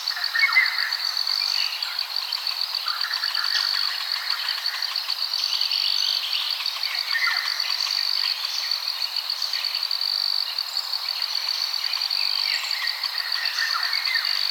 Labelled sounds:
Green-headed Oriole (Oriolus chlorocephalus)
- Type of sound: song
- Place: Vikongwa camp and general area, Ndundulu, Udzungwa Mts, Tanzania
- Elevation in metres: 1385
- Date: 2018-11-02 08:21
- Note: Volume increase and high pass filter applied using Audacity. One bird seen singing and another heard also singing